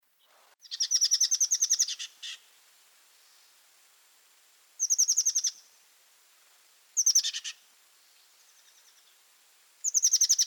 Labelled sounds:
Oak Titmouse (Baeolophus inornatus)
- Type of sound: call
- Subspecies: affabilis
- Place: Arrastre Creek at 3N03, San Bernardino Mountains, San Bernardino, California, United States
- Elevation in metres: 1700
- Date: 2000-07-09
- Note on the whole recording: near Cactus Flat, in pinyon zone; interval shortened at 0:23